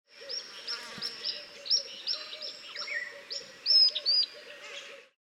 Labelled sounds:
Ethiopian Bee-eater (Merops lafresnayii)
- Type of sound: call
- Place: Bishangari area, Lake Langano, Ethiopia
- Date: 2015-12-08 11:30